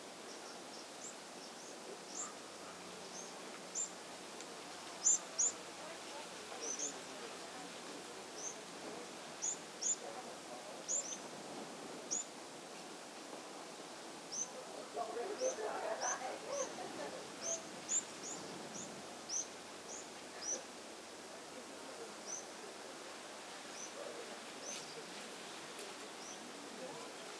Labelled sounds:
European Rock Pipit (Anthus petrosus)
- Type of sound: call, flight call
- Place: Knott End-on-Sea, Fylde, Lancashire, England, United Kingdom
- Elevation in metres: 0
- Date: 2018-10-30 11:33